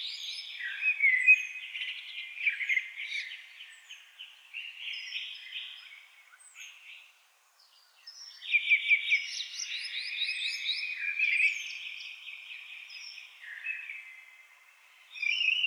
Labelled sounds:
Chinese Blackbird (Turdus mandarinus)